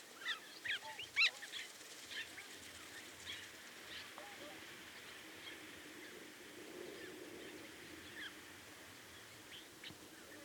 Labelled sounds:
Black Lark (Melanocorypha yeltoniensis)